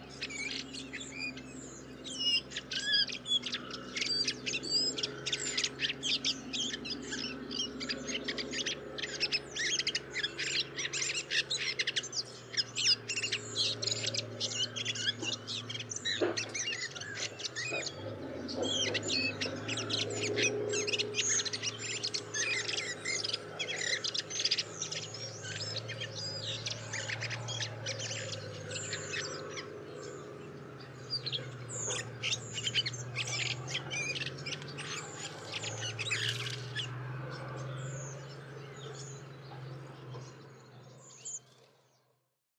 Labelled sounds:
Redwing (Turdus iliacus)
- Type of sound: subsong